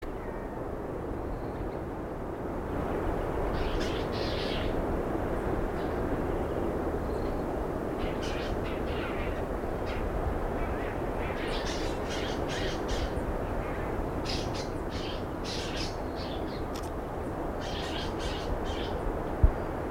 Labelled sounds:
Palmchat (Dulus dominicus)
- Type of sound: call
- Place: Puerto Plata, Dominican Republic
- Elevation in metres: 60
- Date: 2015-01-22 09:00